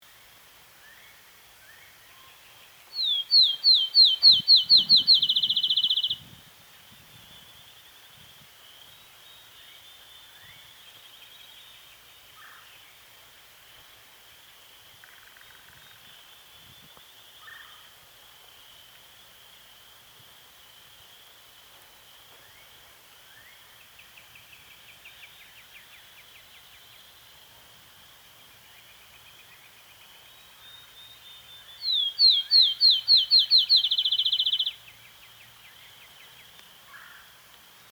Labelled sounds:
Field Sparrow (Spizella pusilla)
- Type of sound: song
- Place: Tama (near Burlington), Des Moines, Iowa, United States
- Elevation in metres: 220
- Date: 2019-04-08 13:00
- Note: About 20ft away on edge of deciduous woodland and tall grass prairie